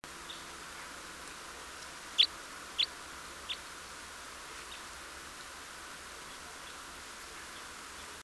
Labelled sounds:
Red Crossbill (Loxia curvirostra)
- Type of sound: flight call
- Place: Warszawa (near Warsaw), Warszawa, Masovian Voivodeship, Poland
- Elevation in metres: 70
- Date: 2013-11-04 7:50
- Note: bird recorded with use of computer desktop build in sound card Realtec HD (type Cd of call following Magnus S. Robb work)